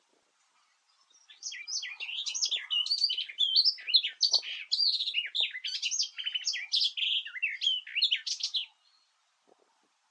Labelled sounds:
Barred Warbler (Curruca nisoria)
- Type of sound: song
- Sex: male
- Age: adult
- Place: Mala Kopanica, Općina Velika Kopanica, Brodsko-posavska županija, Croatia
- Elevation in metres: 80
- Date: 2021-05-21 09:30
- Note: long segment from XC650224